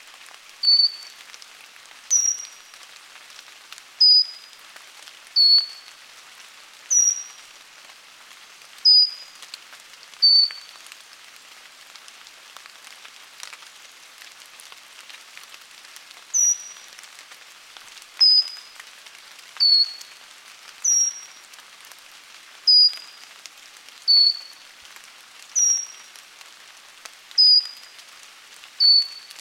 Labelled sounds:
Pygmy Cupwing (Pnoepyga pusilla)
- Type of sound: song